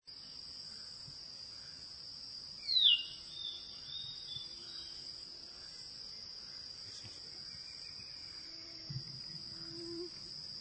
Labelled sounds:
Band-tailed Manakin (Pipra fasciicauda)
- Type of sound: song
- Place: Sendero Timbó, Iguazu National Park, Misiones, -25.44, -54.26, Argentina
- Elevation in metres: 220
- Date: 1999-03-11 09:00